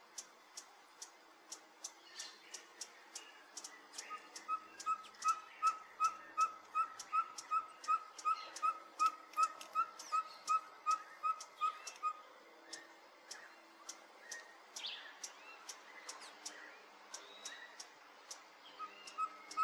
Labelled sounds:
Ferruginous Pygmy Owl (Glaucidium brasilianum)
- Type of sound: song